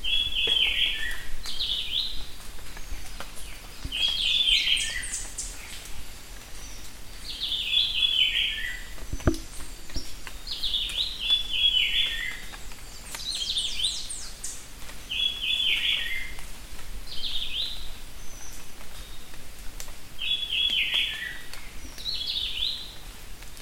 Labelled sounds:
Rufous-naped Greenlet (Pachysylvia semibrunnea)
- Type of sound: song